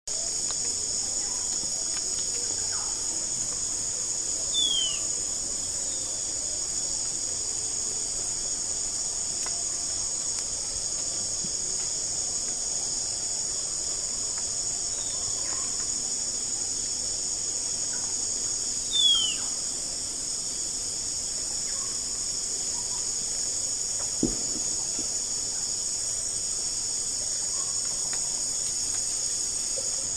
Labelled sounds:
White-plumed Antbird (Pithys albifrons)
- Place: Granja La Cruzada, Colombia
- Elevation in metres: 200
- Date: 2020-12-10 17:00